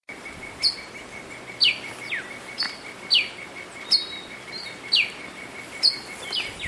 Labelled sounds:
Orinoco Saltator (Saltator orenocensis)
- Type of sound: song
- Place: Los Llanos, Apure, Venezuela
- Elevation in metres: 90
- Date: 2005-03-16 00:00